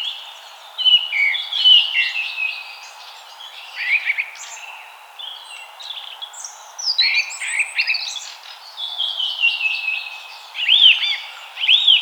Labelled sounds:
Song Thrush (Turdus philomelos)
- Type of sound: song